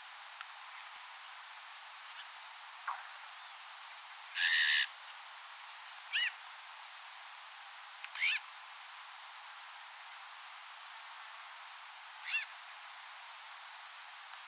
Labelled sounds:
Iberian Magpie (Cyanopica cooki)
- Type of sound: call